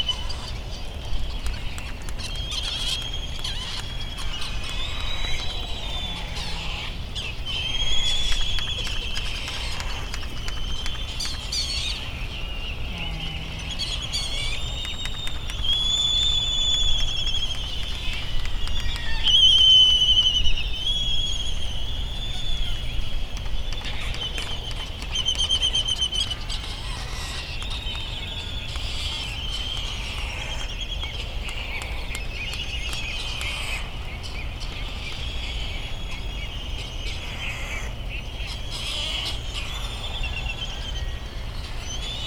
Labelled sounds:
Laysan Albatross (Phoebastria immutabilis)